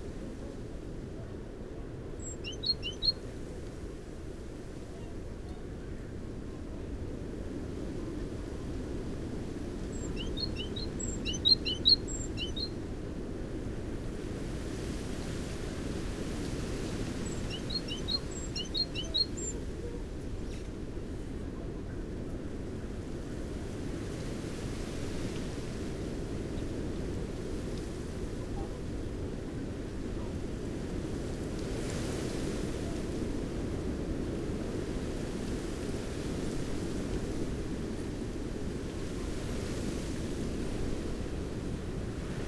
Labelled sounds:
Great Tit (Parus major)
- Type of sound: call